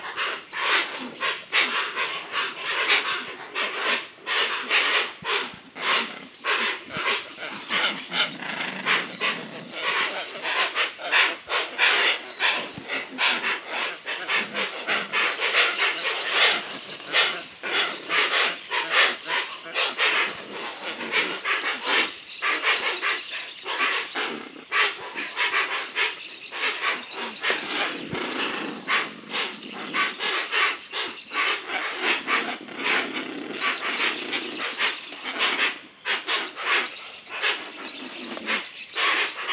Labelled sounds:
Hoatzin (Opisthocomus hoazin)
- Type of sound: call
- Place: Sani Lodge, Sucumbíos, Ecuador
- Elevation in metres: 240
- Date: 2019-05-08 16:00